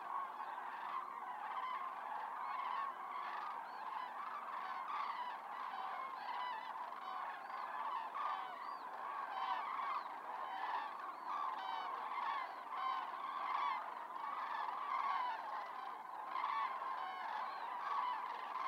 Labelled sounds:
Common Crane (Grus grus)